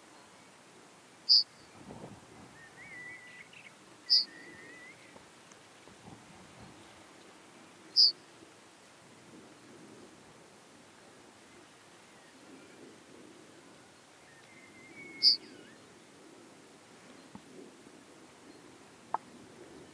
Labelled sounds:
Yellowhammer (Emberiza citrinella)